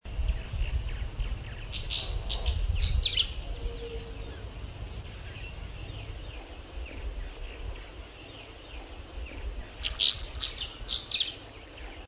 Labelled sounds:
Grey-breasted Martin (Progne chalybea)
- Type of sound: call
- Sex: female, male
- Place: Parque Nacional El Pamar, Colón, Entre Ríos, Argentina
- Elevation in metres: 30
- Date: 1984-10-24 10:30
- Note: Two calls of one martin flying low over the shore of the Río Uruguay